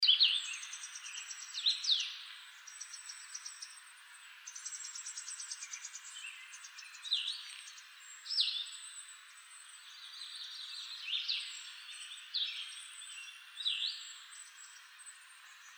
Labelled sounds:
Cassin's Vireo (Vireo cassinii)
- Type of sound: song
- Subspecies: cassinii
- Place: Stewart, British Columbia, Canada
- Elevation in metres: 20
- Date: 2014-06-22 14:15